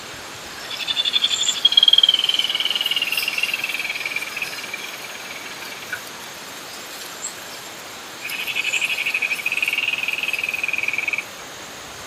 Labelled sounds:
Grey-breasted Crake (Laterallus exilis)
- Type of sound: song
- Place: ESEC de Murici, Murici-AL, Alagoas, Brazil
- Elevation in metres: 600
- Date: 2022-01-12 16:30